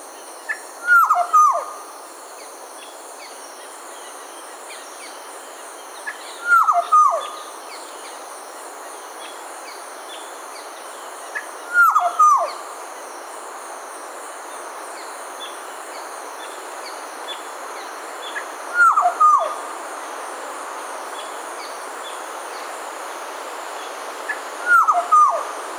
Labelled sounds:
Maroon Oriole (Oriolus traillii)
- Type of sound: song